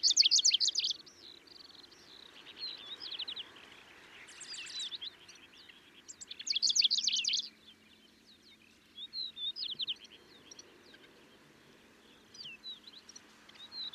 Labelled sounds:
Middendorff's Grasshopper Warbler (Helopsaltes ochotensis)